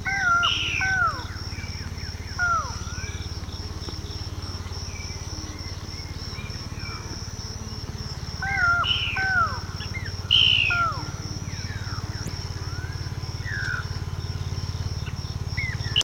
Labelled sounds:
Buckley's Forest Falcon (Micrastur buckleyi)
- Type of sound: song